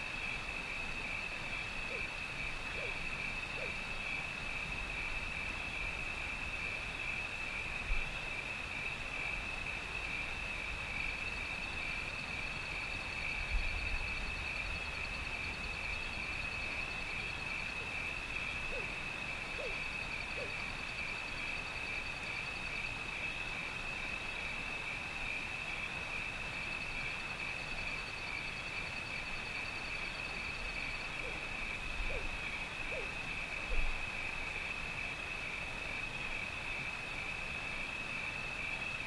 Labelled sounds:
Mottled Owl (Strix virgata)
- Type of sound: song